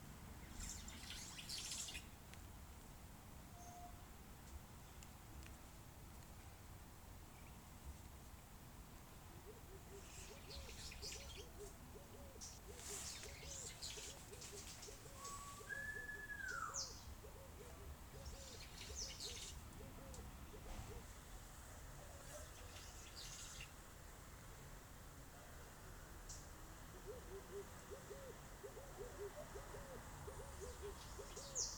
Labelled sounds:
Compact Weaver (Ploceus superciliosus)